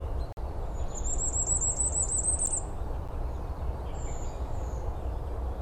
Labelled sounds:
Common Firecrest (Regulus ignicapilla)
- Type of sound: song
- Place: Dahme-Spreewald (near Heidesee), Brandenburg, Germany
- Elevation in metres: 40
- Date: 2014-03-27 05:45